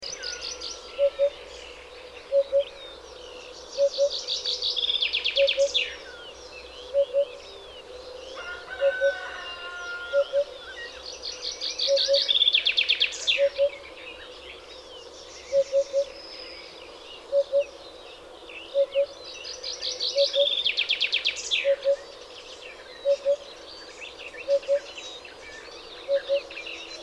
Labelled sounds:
Eurasian Hoopoe (Upupa epops)
- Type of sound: song
- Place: Poland Sielce, Poland
- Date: 2012-05-23 5:20